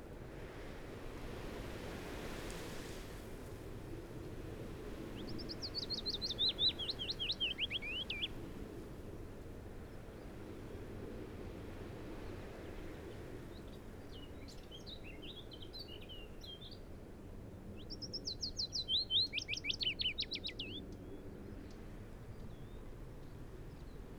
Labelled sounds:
Willow Warbler (Phylloscopus trochilus)
- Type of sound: song